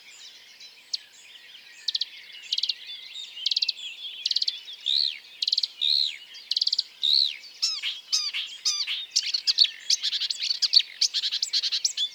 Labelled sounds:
Marsh Warbler (Acrocephalus palustris)